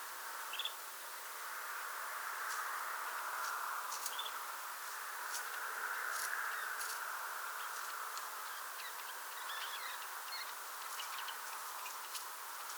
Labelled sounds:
Snow Bunting (Plectrophenax nivalis)